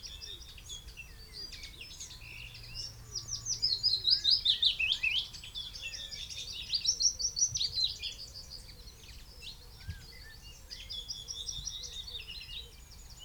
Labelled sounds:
Willow Warbler (Phylloscopus trochilus)
- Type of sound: call, song
- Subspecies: trochilus
- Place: Ryedale District, (near West Lutton), North Yorkshire, England, United Kingdom
- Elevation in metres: 100
- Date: 2020-04-11 06:37